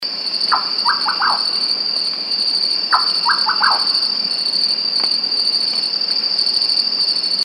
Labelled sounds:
Rufous Nightjar (Antrostomus rufus)
- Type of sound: song
- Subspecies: rutilus
- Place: Calilegua NP, Jujuy, Argentina
- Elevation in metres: 870
- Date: 2006-12-09 05:30